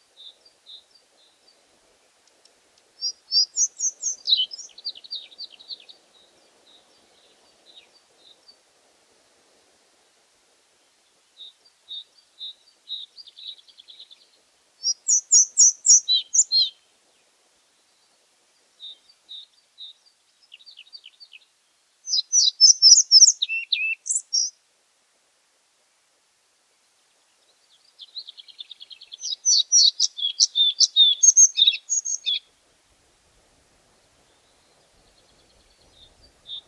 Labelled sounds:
Semicollared Flycatcher (Ficedula semitorquata)